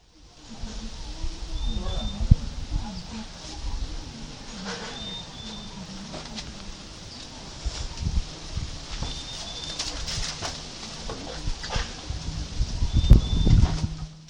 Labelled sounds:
Trinidad Euphonia (Euphonia trinitatis)
- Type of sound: song
- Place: Chivacoa, Bruzual, Yaracuy, Venezuela
- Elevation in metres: 300
- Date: 2015-12-11 14:15
- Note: Día soleado, muy pocas veces se logra ver al ave, es arisco